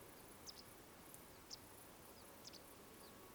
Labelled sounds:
White Wagtail (Motacilla alba)
- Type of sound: flight call
- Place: Gmina Rydzyna (near Tarnowałąka), leszczyński, Greater Poland Voivodeship, Poland
- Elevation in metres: 80
- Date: 2021-09-12 18:55